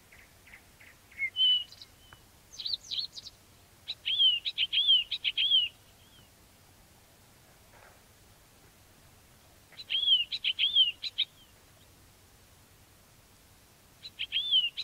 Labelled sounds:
Blyth's Reed Warbler (Acrocephalus dumetorum)